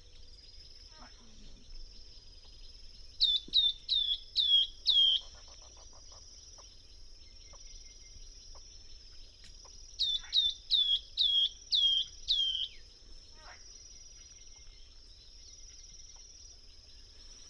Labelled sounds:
Jerdon's Babbler (Chrysomma altirostre)